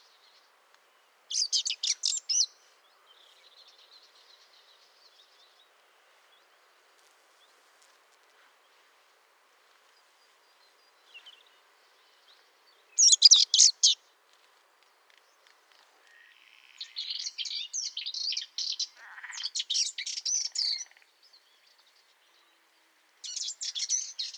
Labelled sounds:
Moltoni's Warbler (Curruca subalpina)
- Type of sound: song